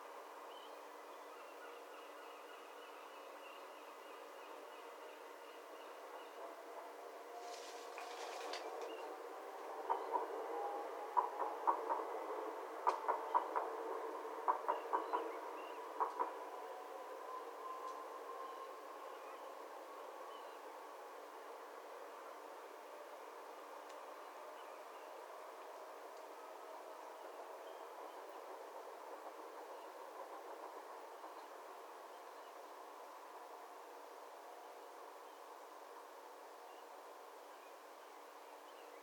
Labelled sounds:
Sandwich Tern (Thalasseus sandvicensis)
- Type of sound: nocturnal flight call